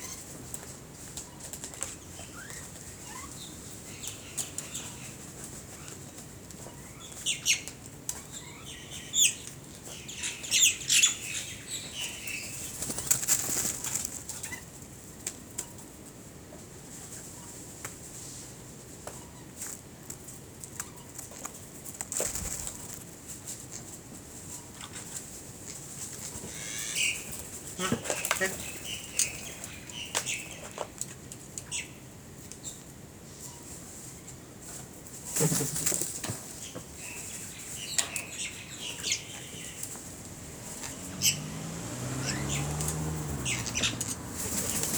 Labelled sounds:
Common Myna (Acridotheres tristis)
- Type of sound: song